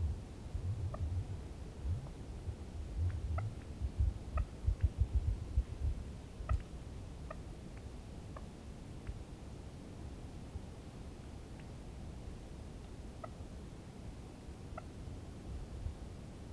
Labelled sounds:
Wild Turkey (Meleagris gallopavo)
- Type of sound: call